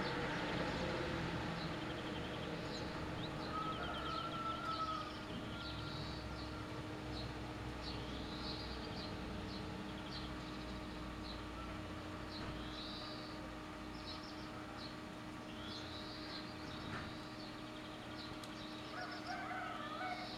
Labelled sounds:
Black Redstart (Phoenicurus ochruros)
- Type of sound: song